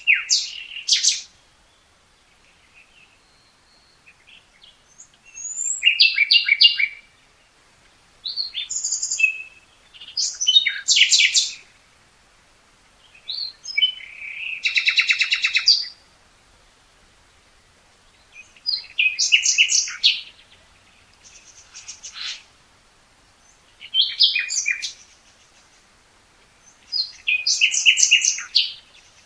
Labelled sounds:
Common Nightingale (Luscinia megarhynchos)
- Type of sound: song